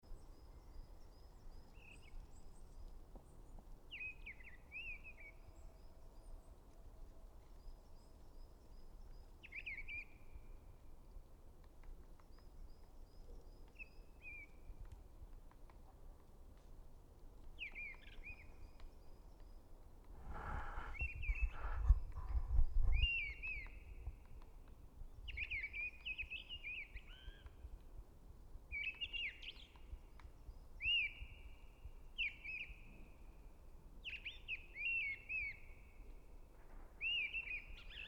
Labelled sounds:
Mistle Thrush (Turdus viscivorus)
- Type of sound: song
- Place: Naturpark Stromberg-Heuchelberg, Baden-Württemberg, Germany
- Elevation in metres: 380
- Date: 2014-01-06 11:30